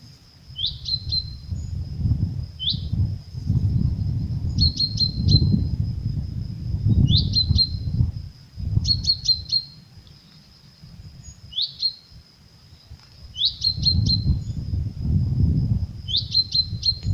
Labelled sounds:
Common Chaffinch (Fringilla coelebs)
- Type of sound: call